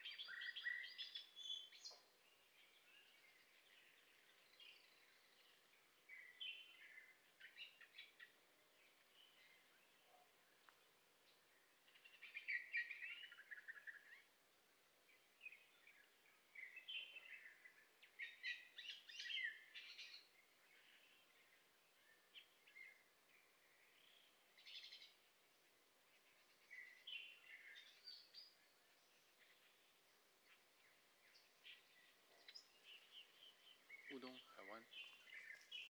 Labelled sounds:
Chinese Blackbird (Turdus mandarinus)
- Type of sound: song